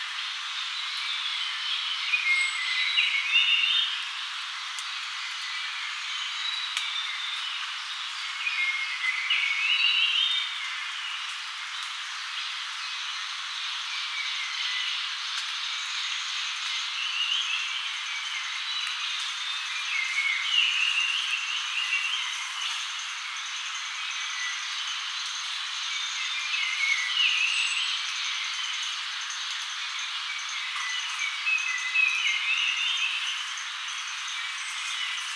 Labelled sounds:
Dapple-throat (Arcanator orostruthus)
- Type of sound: song